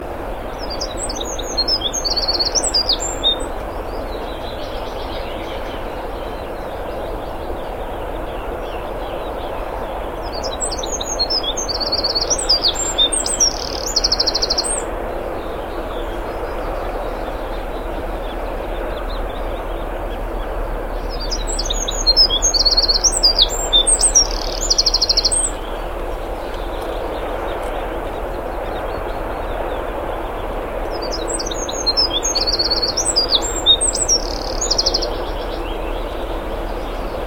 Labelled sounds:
Eurasian Wren (Troglodytes troglodytes)
- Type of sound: song
- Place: Oostvoornse Meer, Oostvoorne, Zuid-Holland, Netherlands
- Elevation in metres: 0
- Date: 2011-05-01 9:00
- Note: lots of wind, but nice weather